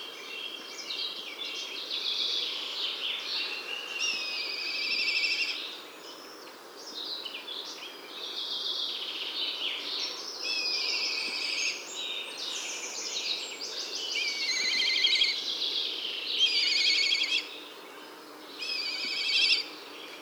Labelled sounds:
Black Kite (Milvus migrans)
- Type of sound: call